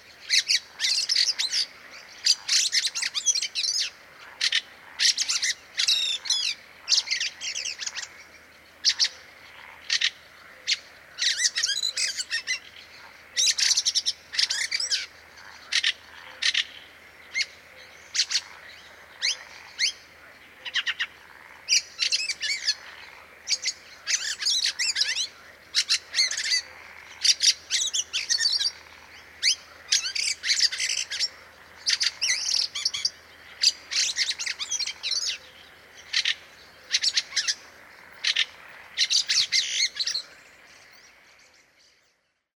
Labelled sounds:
Fieldfare (Turdus pilaris)
- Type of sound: song